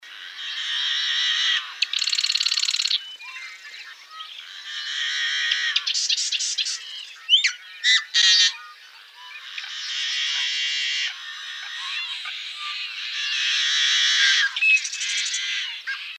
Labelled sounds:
Yellow-headed Blackbird (Xanthocephalus xanthocephalus)
- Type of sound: call, song
- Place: Bowdoin National Wildlife Refuge, Phillips Co., Montana, United States
- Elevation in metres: 600
- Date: 2014-06-06 06:40
- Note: freshwater marsh with reedbeds